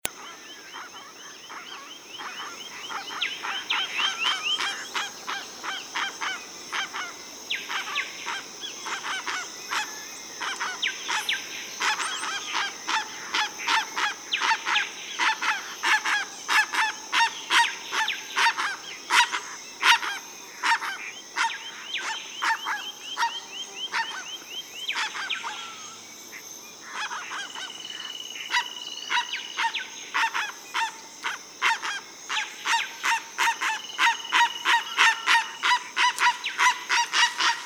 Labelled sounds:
White-crested Guan (Penelope pileata)
- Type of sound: call
- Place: Parque Nacional da Amazônia, Brazil
- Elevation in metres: 50
- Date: 2000-09-04 6:24
- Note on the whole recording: Edge of terra firme forest. Single bird